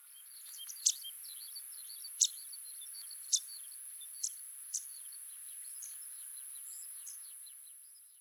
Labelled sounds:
Paddyfield Pipit (Anthus rufulus)
- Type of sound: flight call
- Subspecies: rufulus
- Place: That Luang lake & fields, Vientiane Prefecture, Laos
- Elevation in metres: 160
- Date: 2020-10-17 08:30